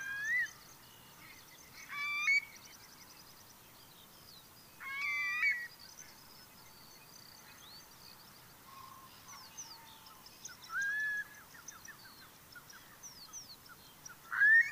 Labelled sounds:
Eurasian Curlew (Numenius arquata)
- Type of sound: nocturnal flight call